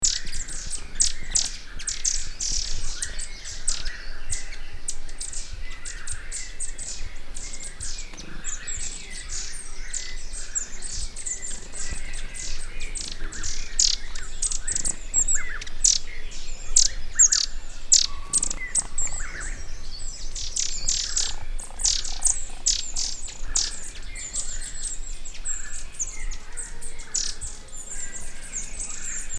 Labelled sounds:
Black-browed Bushtit (Aegithalos bonvaloti)
- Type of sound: call
- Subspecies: bonvaloti
- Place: nr Wanmu Dujuanyan, east of Lijiang, Yunnan, China
- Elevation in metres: 2700
- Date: 2012-06-10 06:40
- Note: Small group in small dense scrubby trees